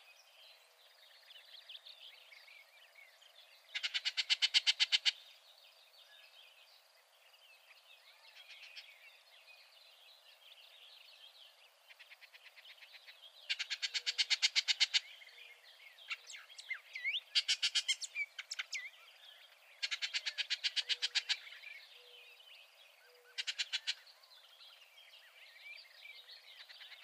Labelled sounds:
Bullock's Oriole (Icterus bullockii)